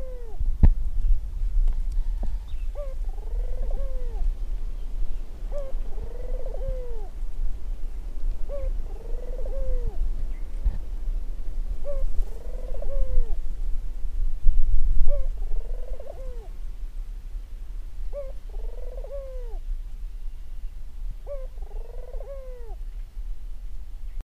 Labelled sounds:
African Collared Dove (Streptopelia roseogrisea)
- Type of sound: song